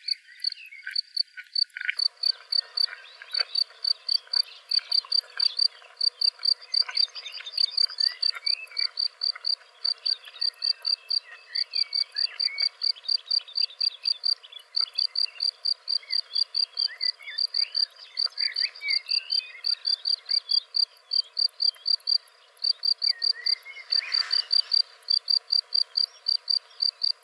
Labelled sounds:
Field Cricket (Gryllus campestris)
- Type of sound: song